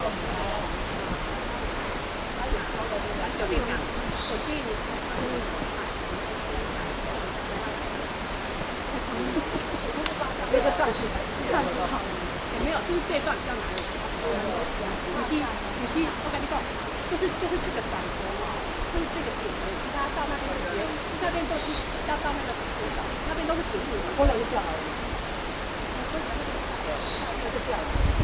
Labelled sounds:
Taiwan Whistling Thrush (Myophonus insularis)
- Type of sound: song
- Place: 新竹尖石-露營樂馬胎館(狩獵帳), Hsinchu County, Taiwan
- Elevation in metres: 650
- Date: 2022-08-15 11:20